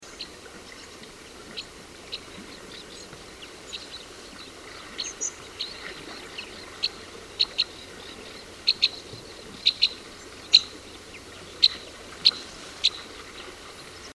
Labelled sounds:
Two-barred Crossbill (Loxia leucoptera)
- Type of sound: flight call
- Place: Norra Udden, Landsort, Sweden
- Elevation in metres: 10
- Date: 2021-08-22 07:07